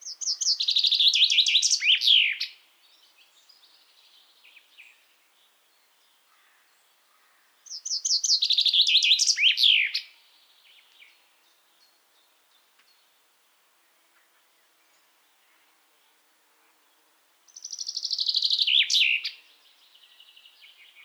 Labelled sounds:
Common Chaffinch (Fringilla coelebs)
- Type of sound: song